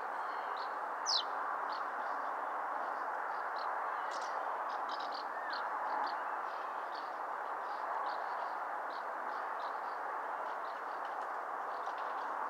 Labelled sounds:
Common House Martin (Delichon urbicum)
- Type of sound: flight call